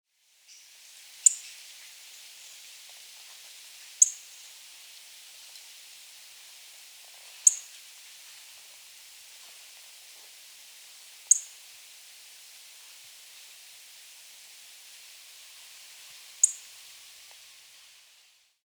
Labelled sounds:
Little Bunting (Emberiza pusilla)
- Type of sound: call
- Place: Mount Victoria, Myanmar
- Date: 2006-12-18